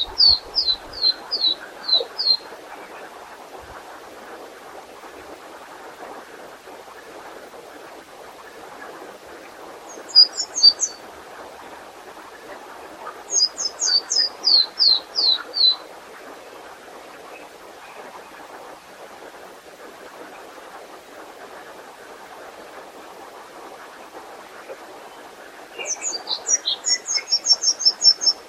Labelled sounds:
Semicollared Flycatcher (Ficedula semitorquata)
- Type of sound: song